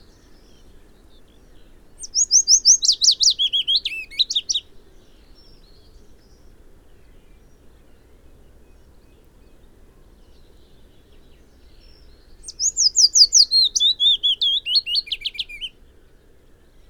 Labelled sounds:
Willow Warbler (Phylloscopus trochilus)
- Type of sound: song